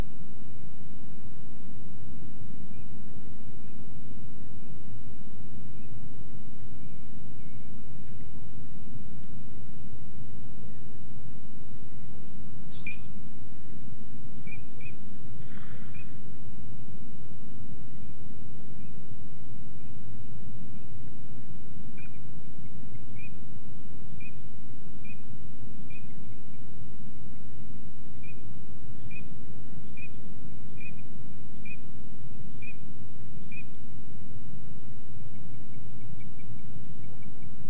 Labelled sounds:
Eurasian Teal (Anas crecca)
- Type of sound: call
- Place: Tacumshane, Wexford, County Wexford, Ireland
- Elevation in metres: 0
- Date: 2022-02-28 03:30